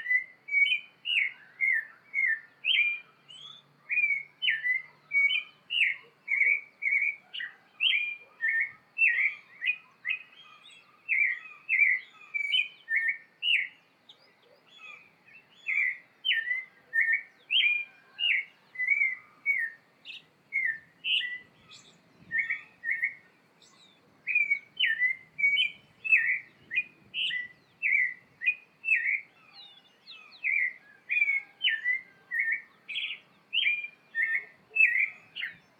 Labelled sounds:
Clay-colored Thrush (Turdus grayi)
- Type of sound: song